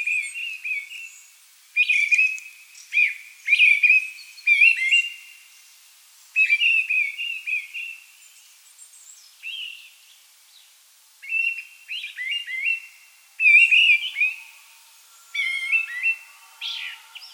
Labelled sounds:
Mistle Thrush (Turdus viscivorus)
- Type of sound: song